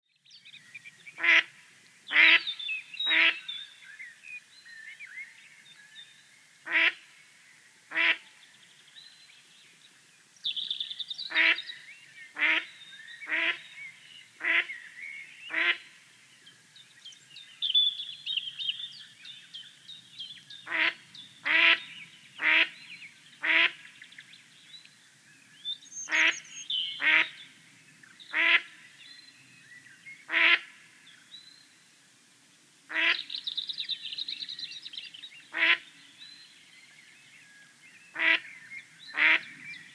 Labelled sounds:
Mallard (Anas platyrhynchos)
- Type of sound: call
- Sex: female
- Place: Lümanda vald, Saaremaa, Estonia
- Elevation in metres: 0
- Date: 2017-05-23 21:41
- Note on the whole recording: Sometimes she sounds (more) upset. Not a threat I could see. She had nine days old young. Recorded from webcam Beaver (Kobras), Lümanda vald, Saaremaa, Estonia